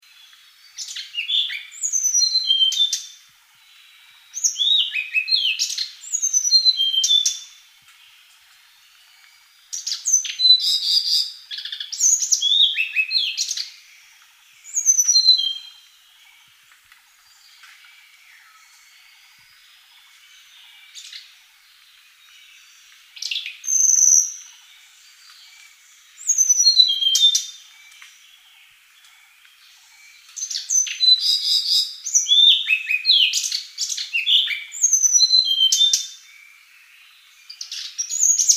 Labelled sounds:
Hainan Blue Flycatcher (Cyornis hainanus)
- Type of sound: song
- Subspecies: hainanus
- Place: Cuc Phuong National Park, Vietnam
- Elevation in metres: 500
- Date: 2010-03-18